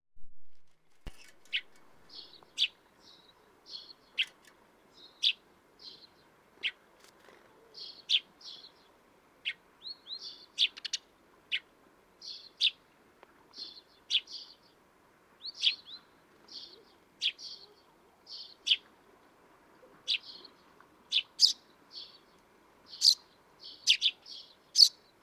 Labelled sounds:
Eurasian Tree Sparrow (Passer montanus)
- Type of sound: call, song
- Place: Landsort, Nynäshamn Municipality, Stockholms län, Sweden
- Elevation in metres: 10
- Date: 2022-03-13 12:30